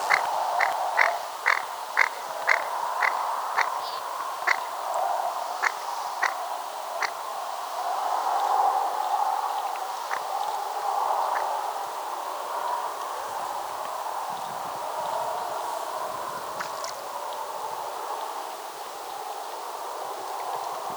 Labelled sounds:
Barrow's Goldeneye (Bucephala islandica)
- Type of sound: alarm call, call
- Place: Skútustaðir, Northeastern Region, Iceland
- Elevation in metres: 280
- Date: 2018-07-31 06:00